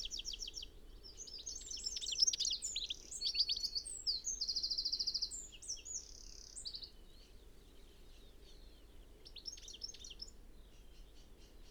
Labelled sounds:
European Goldfinch (Carduelis carduelis)
- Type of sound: song
- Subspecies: britannica
- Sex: male
- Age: adult
- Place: Ryedale District, (near West Lutton), North Yorkshire, England, United Kingdom
- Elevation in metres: 90
- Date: 2022-06-05 07:06
- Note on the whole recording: Goldfinch song ... not edited ... background noise